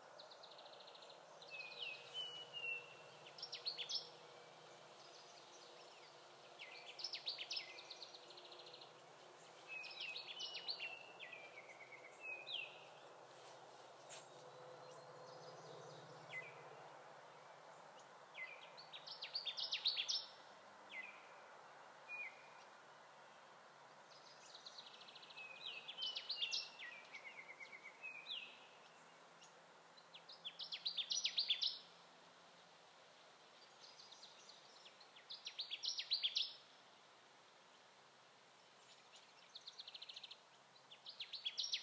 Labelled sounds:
Connecticut Warbler (Oporornis agilis)
- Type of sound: song